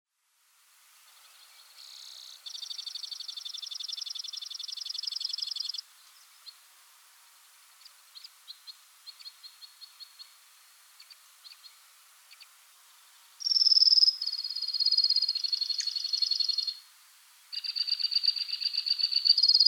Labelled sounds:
Two-barred Crossbill (Loxia leucoptera)
- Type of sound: call, song
- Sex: male
- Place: Parc national des Grands-Jardins, Charlevoix, Québec, Canada
- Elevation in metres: 700
- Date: 2014-07-13 06:03
- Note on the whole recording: Countersinging interaction between two males. Habitat: mature coniferous forest